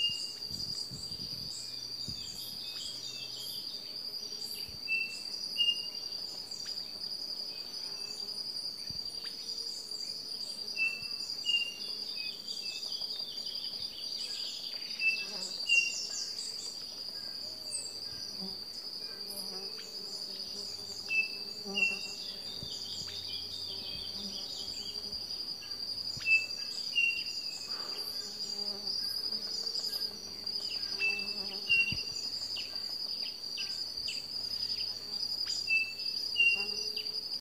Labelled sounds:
Striped Cuckoo (Tapera naevia)
- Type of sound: call